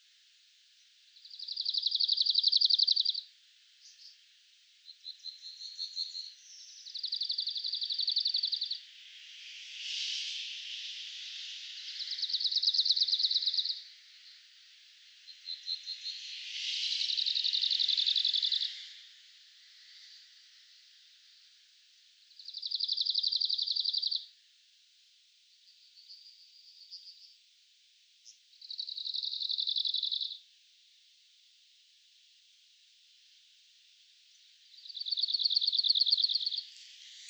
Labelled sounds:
Arctic Warbler (Phylloscopus borealis)
- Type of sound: song